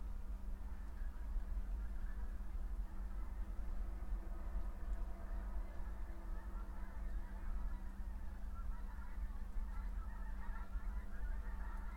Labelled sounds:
Pink-footed Goose (Anser brachyrhynchus)
- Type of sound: nocturnal flight call
- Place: Great Britain, North Yorkshire, England, United Kingdom
- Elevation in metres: 30
- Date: 2020-12-04 23:30